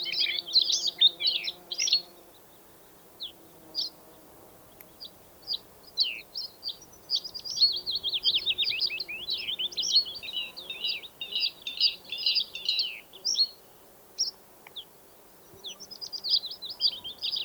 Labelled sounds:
Common Reed Bunting (Emberiza schoeniclus)
- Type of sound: song